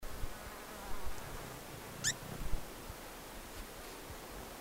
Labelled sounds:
Perija Metaltail (Metallura iracunda)
- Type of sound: call
- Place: Cesar. Manaure, Serranía de Perijá, Páramo de Sabana Rubia, Colombia
- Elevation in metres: 3000
- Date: 2015-03-31 10:00